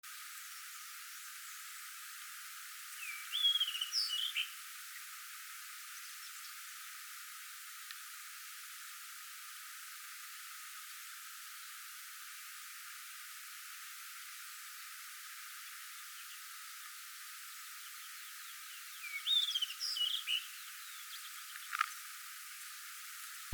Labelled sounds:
Blue Rock Thrush (Monticola solitarius)
- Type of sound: song
- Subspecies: philippensis
- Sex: male
- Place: Khasanskiy rayon, Primorskiy kray, Russian Federation
- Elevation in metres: 130
- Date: 2015-05-11 09:30
- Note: Japanese sea roars